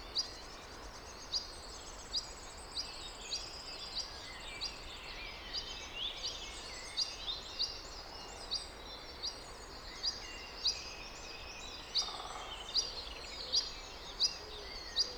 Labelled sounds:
European Pied Flycatcher (Ficedula hypoleuca)
- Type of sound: song